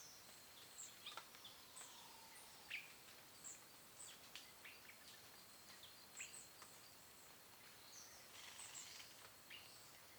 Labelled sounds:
White-shouldered Fire-eye (Pyriglena leucoptera)